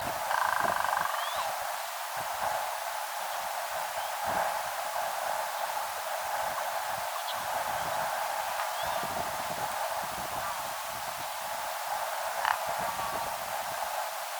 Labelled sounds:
Rock Ptarmigan (Lagopus muta)
- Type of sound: call
- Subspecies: helvetica
- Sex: male
- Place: Comelico Superiore (near Kartitsch), Lienz, Tirol, Austria
- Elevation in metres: 2500
- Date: 2017-08-29 14:00
- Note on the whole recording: rather quiet calls given by three males slowly walking away from close range